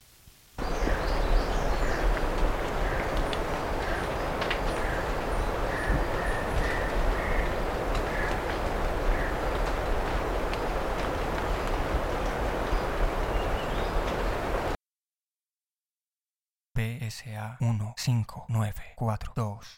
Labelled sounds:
Tawny-breasted Tinamou (Nothocercus julius)
- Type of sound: call
- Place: Apía, Risaralda, Colombia
- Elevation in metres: 2620